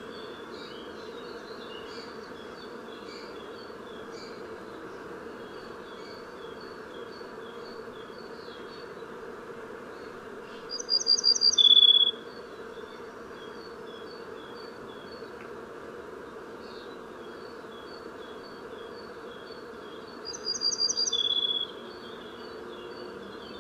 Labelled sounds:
Ortolan Bunting (Emberiza hortulana)
- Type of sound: song